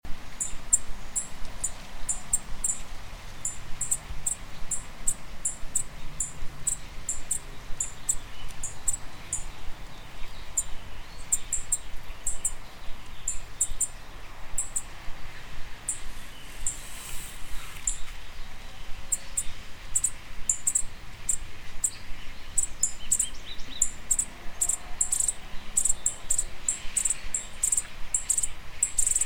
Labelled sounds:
Chipping Sparrow (Spizella passerina)
- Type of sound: call
- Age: adult, nestling
- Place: Swan Lake, Victoria, Vancouver Island, BC, Canada
- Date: 2012-07-04 20:23
- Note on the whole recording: begging calls from fledgling CHSP, and in latter half of cut, high "tit" calls given singly from adult CHSP while gathering food for fledgling. Recorded on a Marantz PMD661 recorder using a Sennheiser ME66 microphone